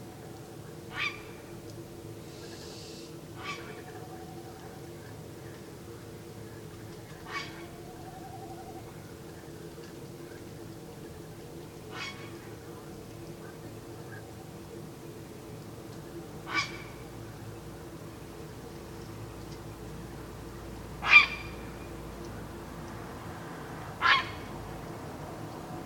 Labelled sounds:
Grey Heron (Ardea cinerea)
- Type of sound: flight call, nocturnal flight call
- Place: Coudray, Mayenne, Pays de la Loire, France
- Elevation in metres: 70
- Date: 2021-07-18 05:00